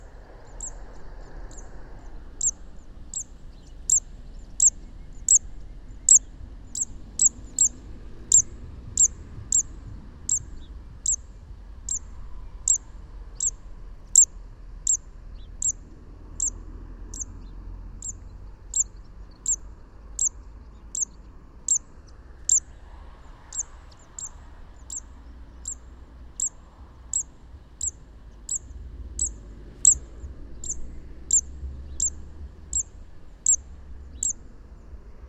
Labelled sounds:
Zitting Cisticola (Cisticola juncidis)
- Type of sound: song
- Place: Saint-Nazaire, Pyrénées-Orientales, Occitanie, France
- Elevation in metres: 0
- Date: 2017-05-27 10:00
- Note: wildtronics mono amplified DR05 IN FLIGHT